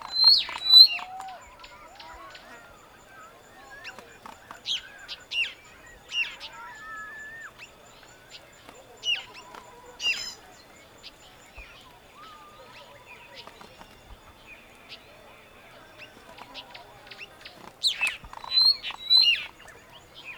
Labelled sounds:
Western Black-headed Batis (Batis erlangeri)